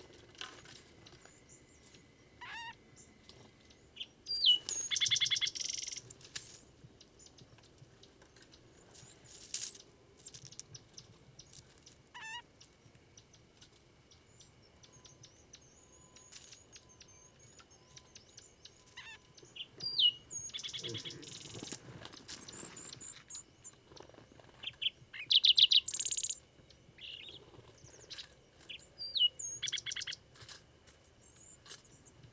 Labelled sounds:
Green-tailed Towhee (Pipilo chlorurus)
- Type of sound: song